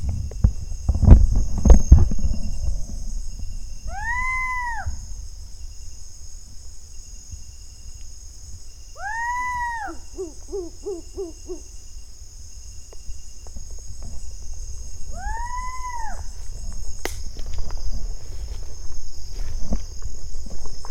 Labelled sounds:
Mottled Owl (Strix virgata)
- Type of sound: song